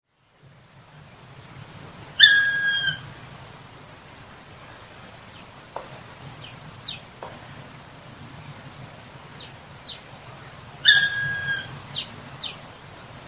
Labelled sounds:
Black Woodpecker (Dryocopus martius)
- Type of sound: call, flight call
- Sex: female
- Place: Lippitte, Strelcha, Pazardzhik Province, Bulgaria
- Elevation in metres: 480
- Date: 2016-02-02 17:11